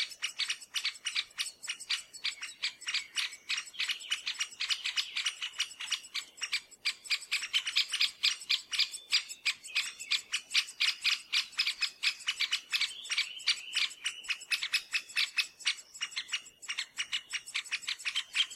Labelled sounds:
Great Spotted Woodpecker (Dendrocopos major)